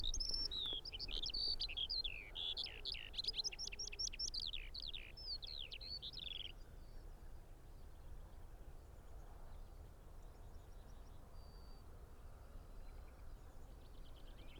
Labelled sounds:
Eurasian Skylark (Alauda arvensis)
- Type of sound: song
- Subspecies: arvensis
- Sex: male
- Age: adult
- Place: Ryedale District, (near Helperthorpe), North Yorkshire, England, United Kingdom
- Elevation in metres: 90
- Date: 2020-03-16 07:15
- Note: Skylark song ... parabolic with dpa 4060s to MixPre3 ... not filtered ... background noise